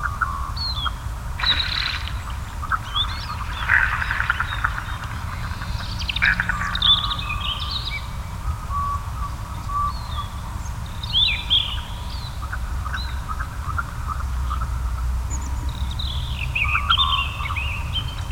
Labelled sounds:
Common Merganser (Mergus merganser)
- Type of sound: song